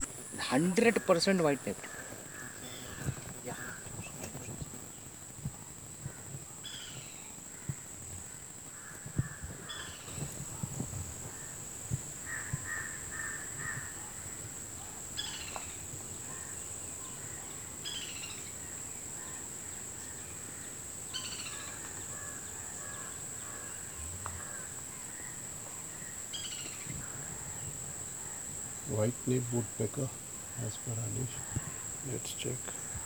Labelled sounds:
White-naped Woodpecker (Chrysocolaptes festivus)
- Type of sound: call
- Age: adult
- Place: Conservation Education Centre Of BNHS, Film City, Goregaon East, Mumbai, Maharashtra 400065 India, India
- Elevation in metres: 90
- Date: 2021-08-25 09:00
- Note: During recording bird not seen. Later, both male and female seen flying. Other recordings of drumroll are by the male which was seen and photographed